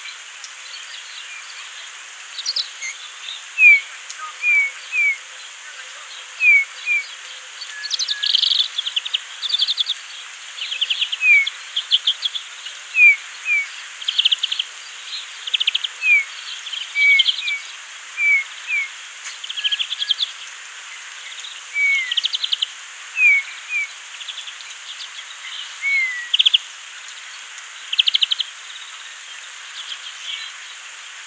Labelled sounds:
Eurasian Bullfinch (Pyrrhula pyrrhula)
- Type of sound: song